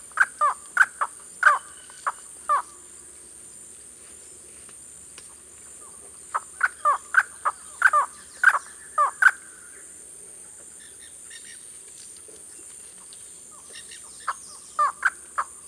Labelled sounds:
Manu Antbird (Cercomacra manu)